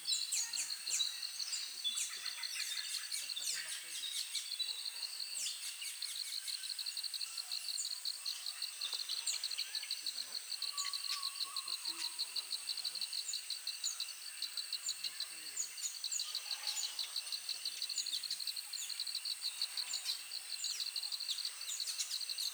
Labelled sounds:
Orange Weaver (Ploceus aurantius)
- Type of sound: call, subsong
- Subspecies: aurantius
- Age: adult
- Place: Likounda, Epena, Likouala, Congo (Brazzaville)
- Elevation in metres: 320
- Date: 2024-03-26 09:00